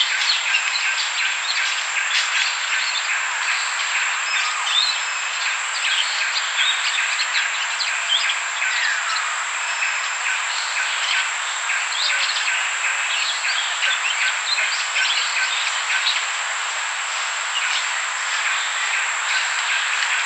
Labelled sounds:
Green-backed Flycatcher (Ficedula elisae)
- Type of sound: subsong
- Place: Dairy Farm Nature Park, Singapore
- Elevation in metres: 60
- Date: 2020-12-14 08:11
- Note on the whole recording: Singing very softly. Recording heavily amplified, leading to poor quality